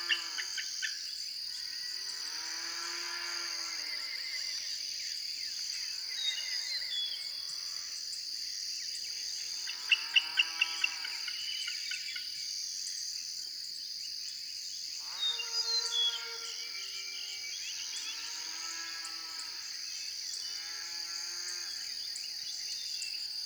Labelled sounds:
Bald Eagle (Haliaeetus leucocephalus)
- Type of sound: call